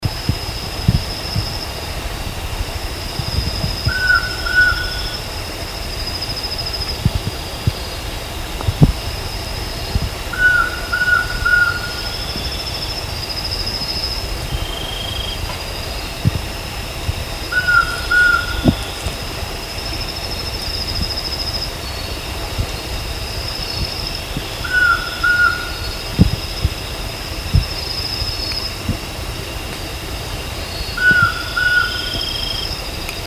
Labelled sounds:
East Brazilian Pygmy Owl (Glaucidium minutissimum)
- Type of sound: song
- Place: Ribeirão Grande (SP), Brazil
- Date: 2003-06-30